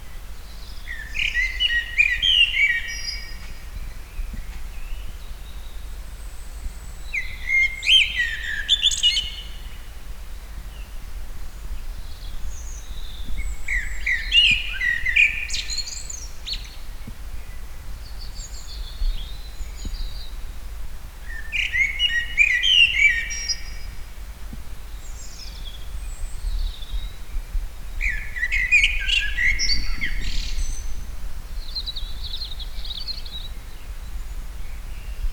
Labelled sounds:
Common Blackbird (Turdus merula)
- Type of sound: song
- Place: Frankfurt, Darmstadt, Hesse, Germany
- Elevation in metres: 130
- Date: 2017-06-21 04:00